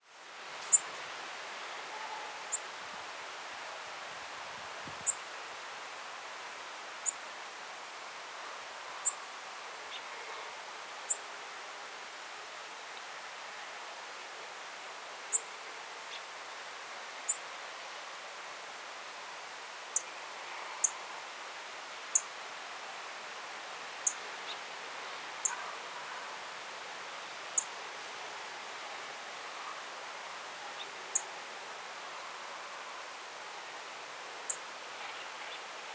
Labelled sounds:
Orange-crowned Warbler (Leiothlypis celata)
- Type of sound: call, flight call
- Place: San Francisco, San Francisco County, California, United States
- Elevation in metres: 10
- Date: 2023-10-28 10:30
- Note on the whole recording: Recorded with the Merlin App